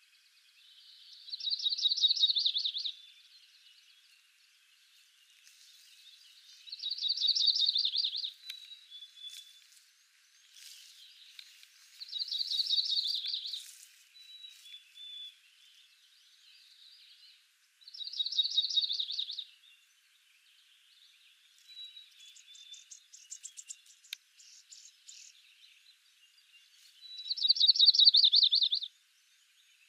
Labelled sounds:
Audubon's Warbler (Setophaga auduboni)
- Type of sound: song